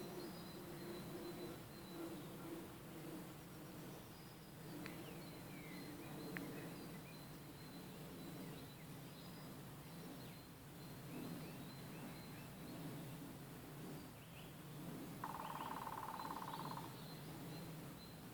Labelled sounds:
Grey-headed Woodpecker (Picus canus)
- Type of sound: drumming